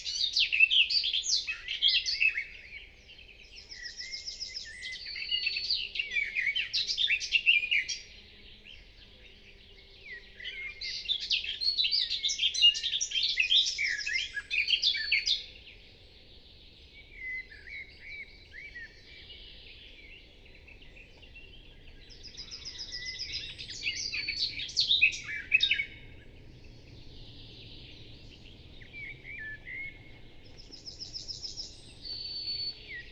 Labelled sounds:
Garden Warbler (Sylvia borin)
- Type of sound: song